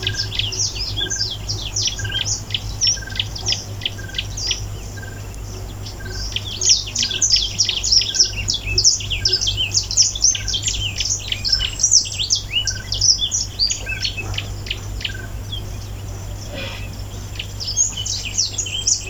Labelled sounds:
White-rumped Seedeater (Crithagra leucopygia)
- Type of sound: song